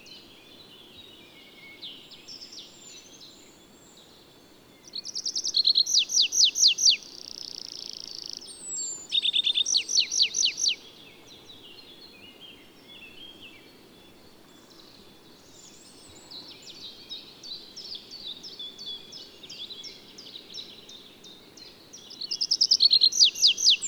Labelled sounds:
Tree Pipit (Anthus trivialis)
- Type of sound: song